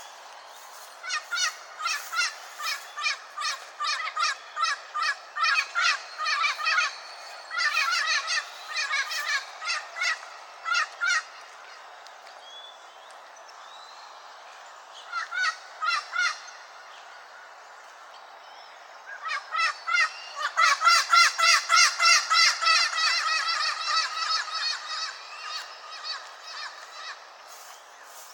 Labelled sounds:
Yellow-crowned Amazon (Amazona ochrocephala)
- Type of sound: song
- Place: Costa del Este, near Panama City, Panama
- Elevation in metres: 0
- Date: 2020-05-12 06:53